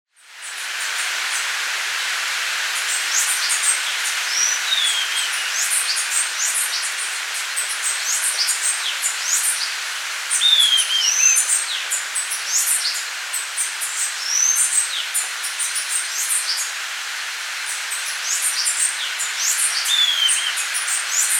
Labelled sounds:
Euler's Flycatcher (Lathrotriccus euleri)
- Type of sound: call
- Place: Asa Wright Nature Centre, Trinidad & Tobago
- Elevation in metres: 280
- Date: 2019-02-20 07:30
- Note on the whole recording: Natural calls from a pair of unseen birds in dense understory of secondary woodland along entrance drive of lodge. Wind noise